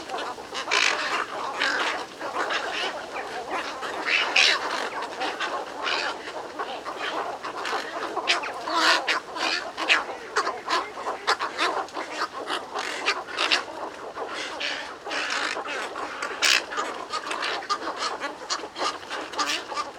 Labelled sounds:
Western Cattle Egret (Bubulcus ibis)